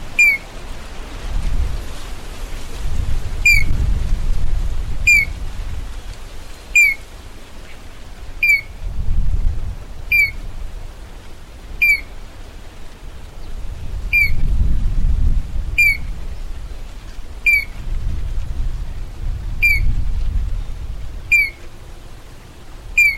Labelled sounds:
Collared Crescentchest (Melanopareia torquata)
- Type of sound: song